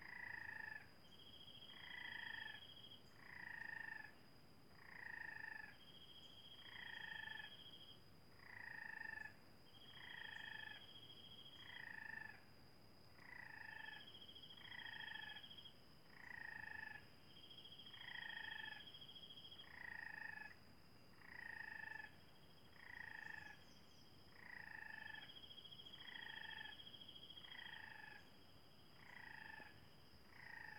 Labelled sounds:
Stiles's Tapaculo (Scytalopus stilesi)
- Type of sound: song